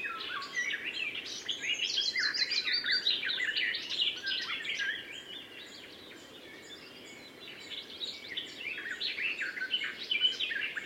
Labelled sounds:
Garden Warbler (Sylvia borin)
- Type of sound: song